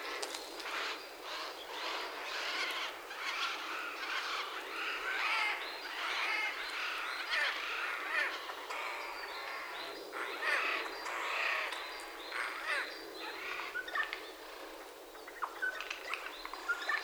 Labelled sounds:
Eurasian Jay (Garrulus glandarius)
- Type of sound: call